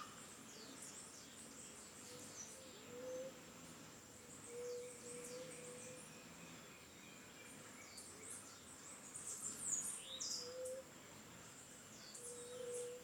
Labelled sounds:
Rufous-vented Chachalaca (Ortalis ruficauda)
- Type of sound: call